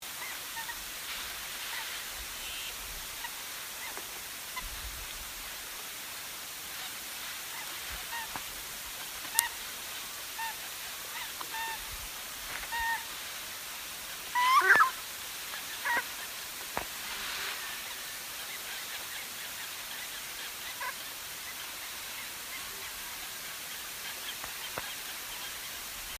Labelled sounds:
Hooded Grebe (Podiceps gallardoi)
- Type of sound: begging call, call, song
- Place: Laguna LA4, Meseta Buenos Aires, Santa Cruz, Argentina
- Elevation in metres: 1400
- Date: 2017-01-31 11:00